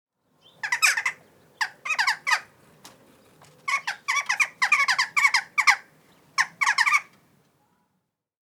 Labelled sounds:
Western Jackdaw (Coloeus monedula)
- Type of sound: call
- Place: Cordes-sur-Ciel, Tarn, Occitanie, France
- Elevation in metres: 280
- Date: 2023-02-25 16:00